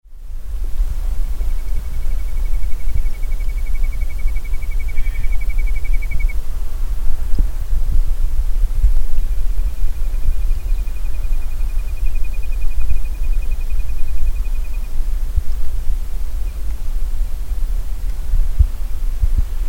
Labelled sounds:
Darwin's Nothura (Nothura darwinii)
- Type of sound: song
- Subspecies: agassizii
- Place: near Lampa, Puno, Peru
- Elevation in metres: 3850
- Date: 2009-08-03 11:00
- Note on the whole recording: After playback; probably 2 birds